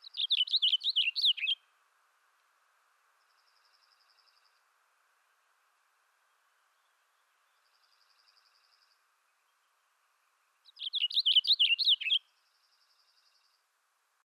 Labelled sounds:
Cassin's Finch (Haemorhous cassinii)
- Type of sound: song